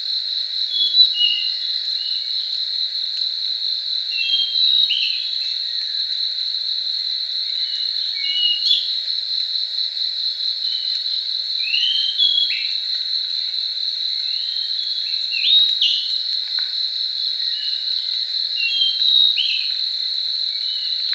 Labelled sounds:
Ryukyu Flycatcher (Ficedula owstoni)
- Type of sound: song